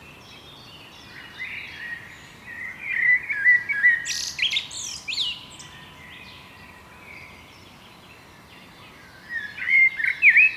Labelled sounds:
Common Blackbird (Turdus merula)
- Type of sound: song